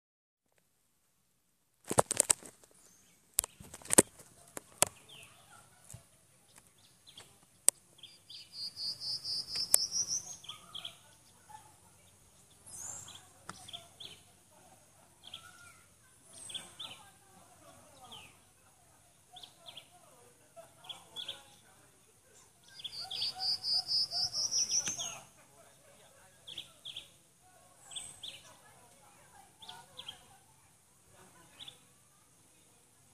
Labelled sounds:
Black-whiskered Vireo (Vireo altiloquus)
- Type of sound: call
- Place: Flamingo, Everglades National Park, Florida, United States
- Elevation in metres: 0
- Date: 2016-05-28 09:30
- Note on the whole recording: Was identified as Black Whiskered Vireo. Thanks